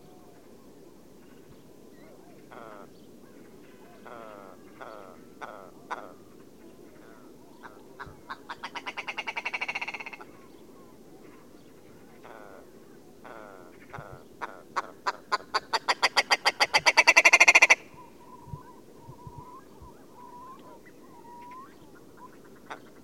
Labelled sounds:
Willow Ptarmigan (Lagopus lagopus)
- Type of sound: song